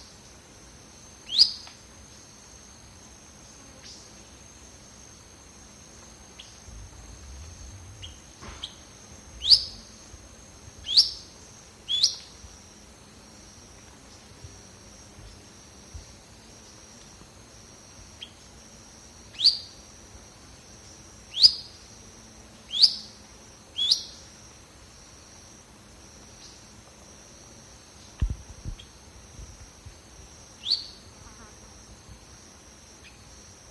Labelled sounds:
Yellow-olive Flatbill (Tolmomyias sulphurescens)
- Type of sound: song